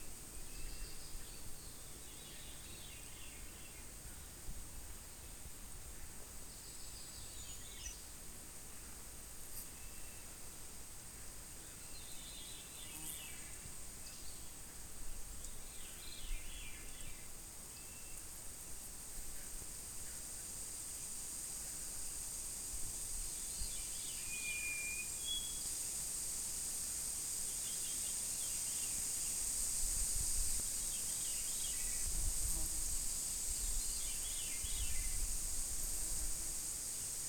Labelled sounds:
Veery (Catharus fuscescens)
- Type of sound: song
- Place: Les Laurentides Regional County Municipality (near Mont-Tremblant), Laurentides, Quebec, Canada
- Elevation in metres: 260
- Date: 2023-06-15 11:30
- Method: in the hand